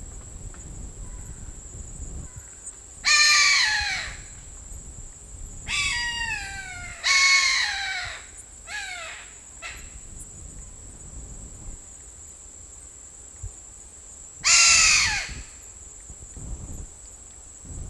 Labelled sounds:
Black Caracara (Daptrius ater)
- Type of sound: call